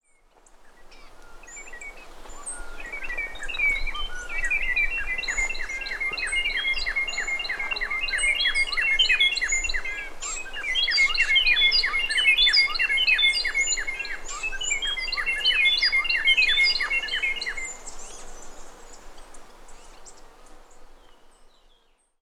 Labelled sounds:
Rufous Wren (Cinnycerthia unirufa)
- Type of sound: song
- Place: Chingaza, Colombia
- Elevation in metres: 2500